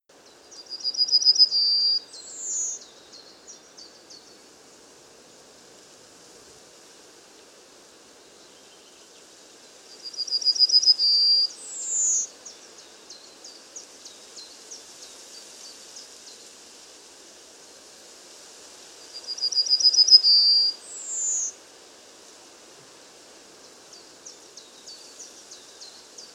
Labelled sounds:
Yellowhammer (Emberiza citrinella)
- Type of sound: song
- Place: North Norfolk District (near Kelling), Norfolk, England, United Kingdom
- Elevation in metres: 70
- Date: 2015-06-23 06:30
- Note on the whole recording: Heathland with birch and gorse